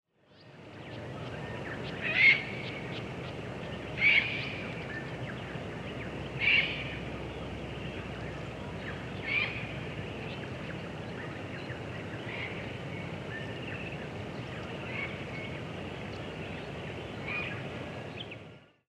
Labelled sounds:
Brown Falcon (Falco berigora)
- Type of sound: call
- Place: Lune River, Huon Valley Council, Tasmania, Australia
- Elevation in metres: 50
- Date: 2020-11-18 07:30